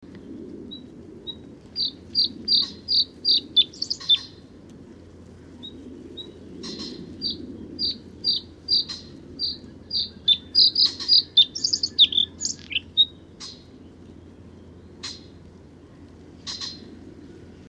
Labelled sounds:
Bluethroat (Luscinia svecica)
- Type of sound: song
- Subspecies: cyanecula
- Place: Kirschgartshausen, Mannheim, Germany
- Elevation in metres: 97
- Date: 2010-04-05 08:17